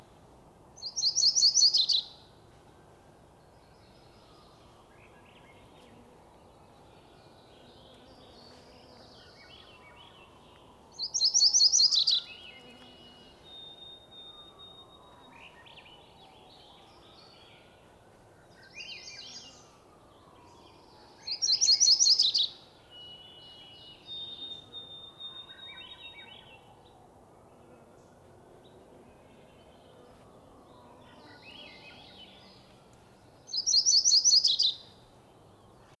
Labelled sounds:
Myrtle Warbler (Setophaga coronata)
- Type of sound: song
- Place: Forests for the World, Canada
- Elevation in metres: 800
- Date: 2022-06-05 08:30
- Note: Recorded by Sennheiser MKH 70 P48